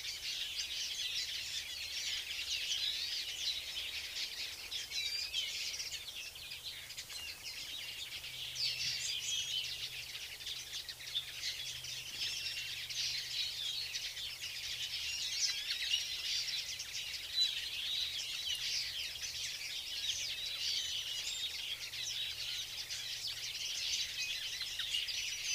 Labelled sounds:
Common Linnet (Linaria cannabina)